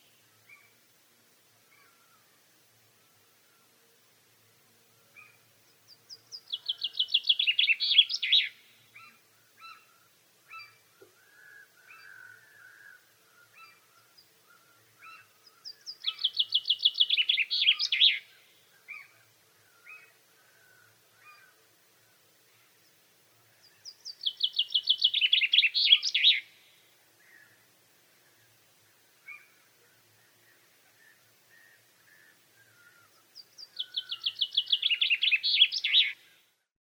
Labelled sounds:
Common Chaffinch (Fringilla coelebs)
- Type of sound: song